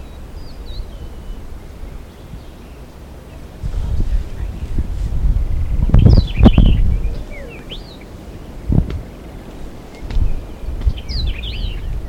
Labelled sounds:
White-eyed Vireo (Vireo griseus)
- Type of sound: song